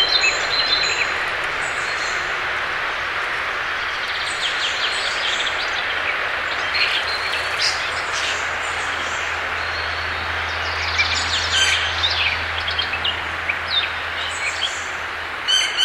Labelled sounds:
Black Woodpecker (Dryocopus martius)
- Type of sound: song